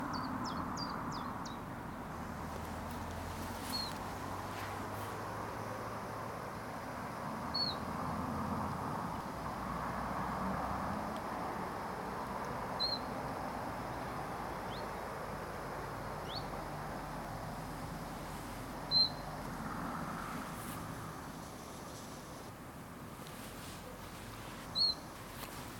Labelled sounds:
Common Chiffchaff (Phylloscopus collybita)
- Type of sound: call
- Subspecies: tristis
- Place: Arrondissement de Saintes (near Saintes), Charente-Maritime, Nouvelle-Aquitaine, France
- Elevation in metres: 0
- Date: 2022-03-06 17:00